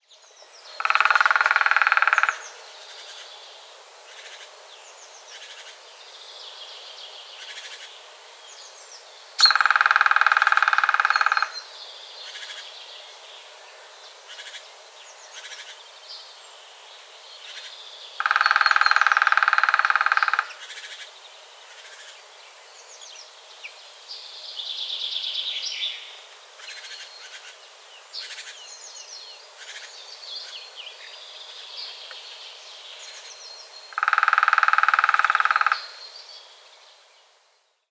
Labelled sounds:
Lesser Spotted Woodpecker (Dryobates minor)
- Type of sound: drumming
- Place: Levanger, Nord-Trøndelag, Norway
- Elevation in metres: 60
- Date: 2015-04-19 07:00